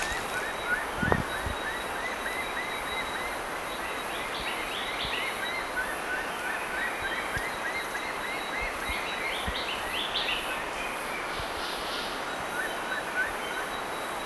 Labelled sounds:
Crowned Eagle (Stephanoaetus coronatus)
- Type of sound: song
- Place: Vikongwa camp and general area, Ndundulu, Udzungwa Mts, Tanzania
- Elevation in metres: 1385
- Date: 2018-11-03 12:46